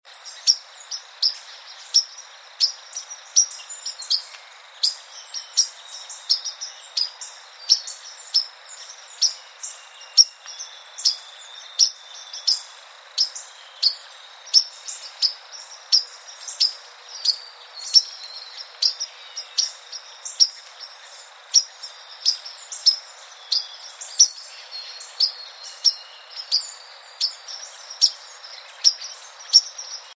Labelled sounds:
White-throated Sparrow (Zonotrichia albicollis)
- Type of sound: call
- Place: Huntingdon Valley, PA, United States
- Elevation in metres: 50
- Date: 2009-10-11
- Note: at dawn